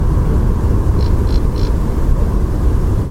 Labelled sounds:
Sedge Warbler (Acrocephalus schoenobaenus)
- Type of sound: nocturnal flight call
- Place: Pinneberg (near Elmshorn), Schleswig-Holstein, Germany
- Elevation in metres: 10
- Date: 2019-09-08 22:00
- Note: certainly a noctunal flight call (recorded with parabolic dish from rooftop in city), but since this appears to be the first recording of the NFC of Segde warbler on XC the ID is not certain. Comments are still welcome